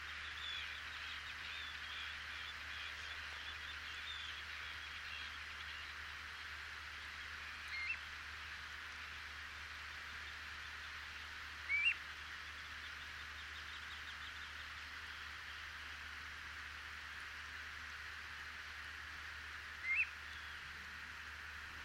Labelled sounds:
Common Ringed Plover (Charadrius hiaticula)
- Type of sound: call, flight call
- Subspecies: psammodromus
- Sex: male
- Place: Ny-Ålesund, Svalbard, Norway
- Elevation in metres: 10
- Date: 2014-07-07 21:00
- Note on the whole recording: Zoom H6 Telinga stereo Breeding birds